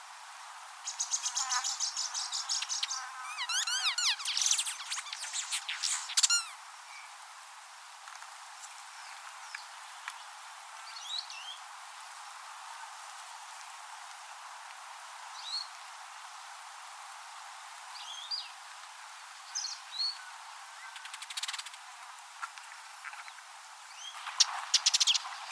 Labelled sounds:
Little Weaver (Ploceus luteolus)
- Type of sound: song